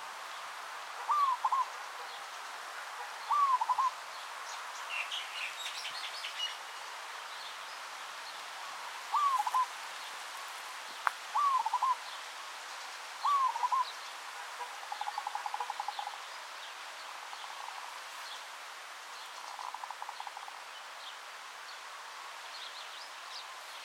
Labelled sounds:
Zebra Dove (Geopelia striata)